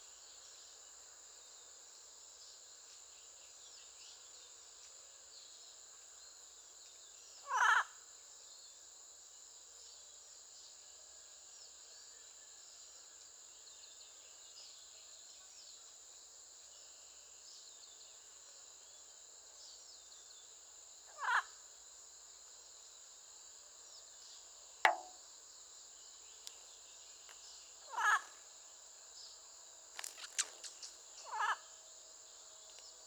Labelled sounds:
Yellow-headed Amazon (Amazona oratrix)
- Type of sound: call